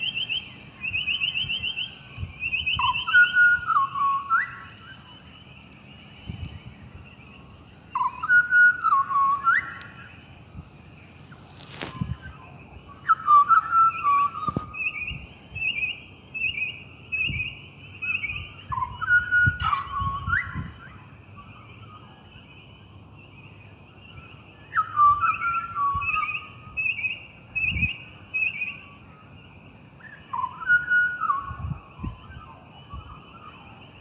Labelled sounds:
Pied Butcherbird (Cracticus nigrogularis)